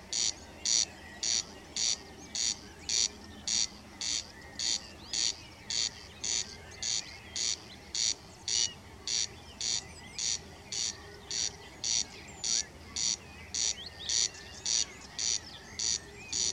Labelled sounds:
Corn Crake (Crex crex)
- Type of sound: call